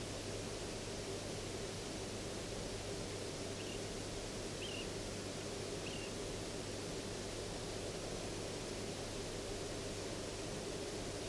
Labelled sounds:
Sandwich Tern (Thalasseus sandvicensis)
- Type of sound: nocturnal flight call
- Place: Guernsey, St Pierre Du Bois, France
- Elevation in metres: 80
- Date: 2021-09-21 01:07
- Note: Clear night, full moon, visibility 50 km. Three distinct calls. Any ID help appreciated.Thanks